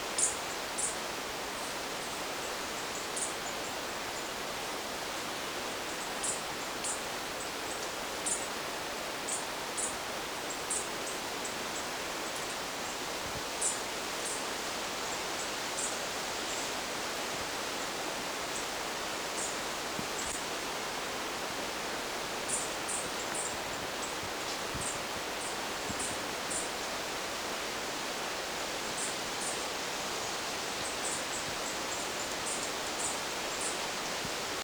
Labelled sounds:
Grey-crowned Tetraka (Xanthomixis cinereiceps)
- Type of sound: call